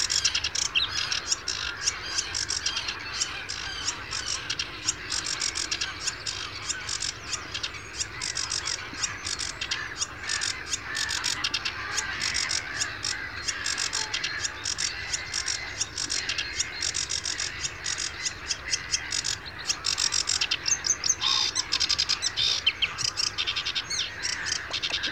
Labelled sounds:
Sedge Warbler (Acrocephalus schoenobaenus)
- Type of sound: song